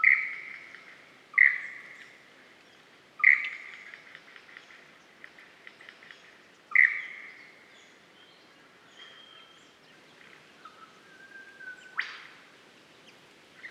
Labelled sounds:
Superb Lyrebird (Menura novaehollandiae)
- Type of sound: song